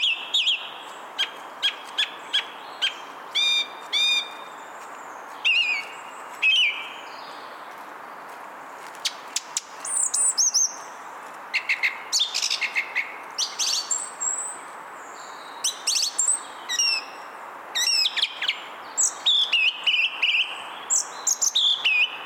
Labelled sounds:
Song Thrush (Turdus philomelos)
- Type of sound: song